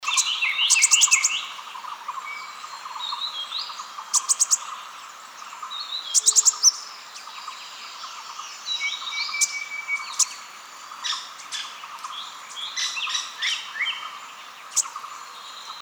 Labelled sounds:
Black-throated Sunbird (Aethopyga saturata)
- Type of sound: call
- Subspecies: johnsi
- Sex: male
- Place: Ta Nung Valley, Da Lat, Vietnam
- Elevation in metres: 1200
- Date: 2014-03-07 07:44